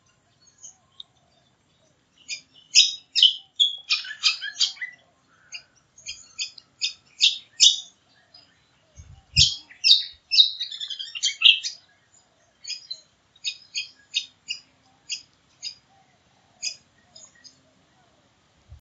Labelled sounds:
Indonesian Honeyeater (Lichmera limbata)
- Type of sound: song